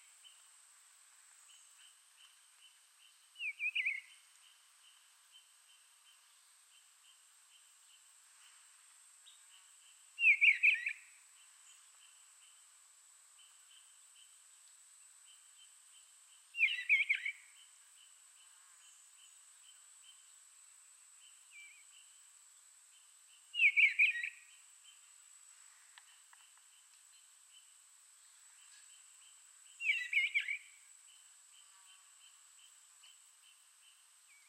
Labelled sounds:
Eastern Bluebird (Sialia sialis)